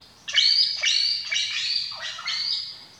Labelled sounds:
Superb Lyrebird (Menura novaehollandiae)
- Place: Cotter River, Australian Capital Territory, Australia
- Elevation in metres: 800
- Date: 2020-07-18 08:45